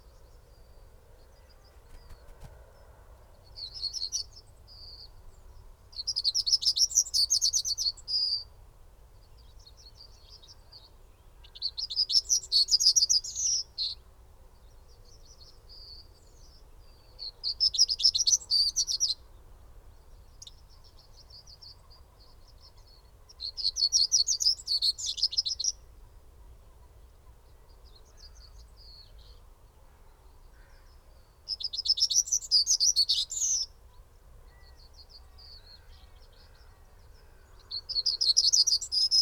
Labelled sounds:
Yellowhammer (Emberiza citrinella)
- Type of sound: song
- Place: Ryedale (near West Lutton), North Yorkshire, England, United Kingdom
- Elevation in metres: 100
- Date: 2015-02-20 07:20